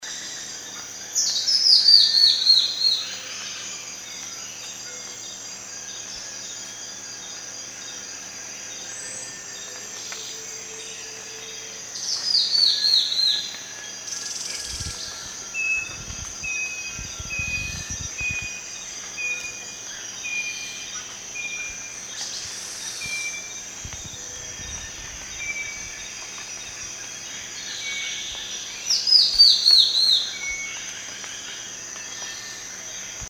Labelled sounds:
Short-billed Leaftosser (Sclerurus rufigularis)
- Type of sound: song
- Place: Serra dos Carajás, PA, Brazil
- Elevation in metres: 200
- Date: 2010-02-03 07:30
- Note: land forest, close to a stream